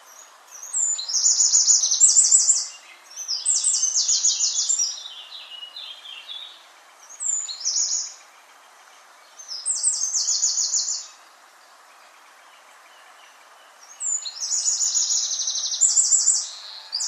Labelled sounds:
Eurasian Wren (Troglodytes troglodytes)
- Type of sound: song